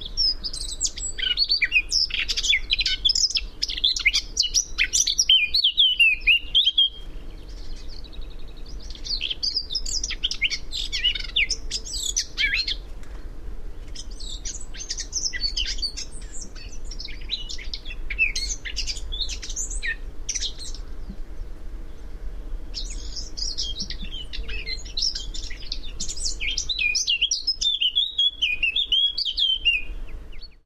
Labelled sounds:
Eurasian Blackcap (Sylvia atricapilla)